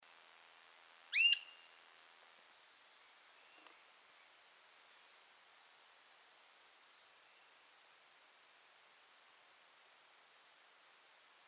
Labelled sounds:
Nutting's Flycatcher (Myiarchus nuttingi)
- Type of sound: call
- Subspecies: inquietus
- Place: Palo Injerto, Reserva Monte Mojino, Álamos, Sonora, Mexico
- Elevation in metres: 400
- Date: 2014-12-15 07:19